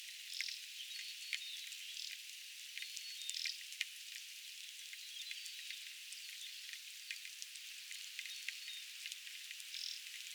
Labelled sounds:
Taiga Flycatcher (Ficedula albicilla)
- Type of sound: call
- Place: Baikal Ringing Station, Tankhoy, Irkutsk, Russian Federation
- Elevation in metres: 440
- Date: 2018-05-24 05:43